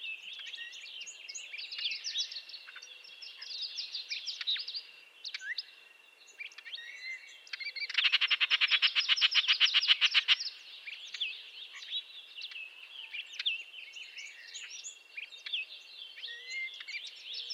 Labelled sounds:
Bullock's Oriole (Icterus bullockii)